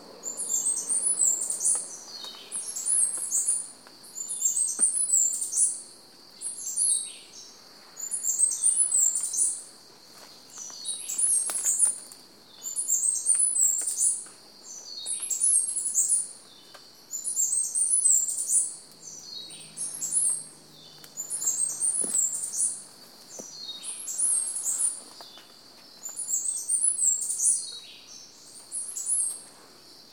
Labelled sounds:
Costa Rican Brushfinch (Arremon costaricensis)
- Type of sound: song